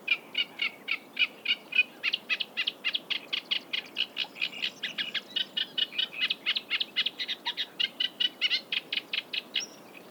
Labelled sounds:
Eurasian Reed Warbler (Acrocephalus scirpaceus)
- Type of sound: song